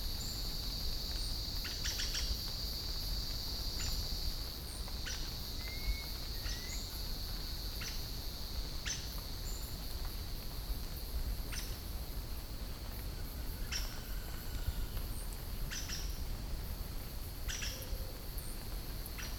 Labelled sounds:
Saffron Toucanet (Pteroglossus bailloni)
- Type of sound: song